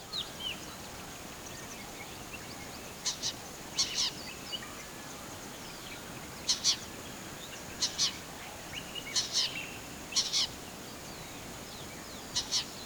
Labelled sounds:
Bay-backed Shrike (Lanius vittatus)
- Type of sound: call, song
- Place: Sholur, Nilgiris, Tamil Nadu, India
- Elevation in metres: 950
- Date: 1998-12-06 07:00
- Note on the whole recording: Two birds on lower branches of big tree and in bushes, behind Jungle Hut